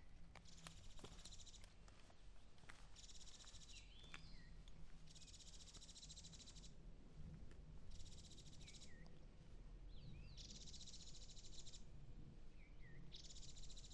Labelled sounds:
Vinous-throated Parrotbill (Sinosuthora webbiana)
- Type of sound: call